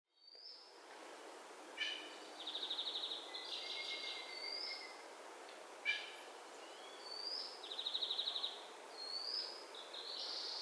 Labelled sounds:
Lady Amherst's Pheasant (Chrysolophus amherstiae)
- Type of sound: call, duet
- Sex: female, male
- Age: adult
- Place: Wu Wei Temple, Dali, Yunnan, China
- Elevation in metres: 2300
- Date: 2021-07-18 09:30
- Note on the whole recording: Zoom H1n Perhaps a pair of birds were calling to each other. 02:03 is female's typical call, 03:35 is male's. Same pattern as XC111171 by Frank Lambert, but has some variation in pitch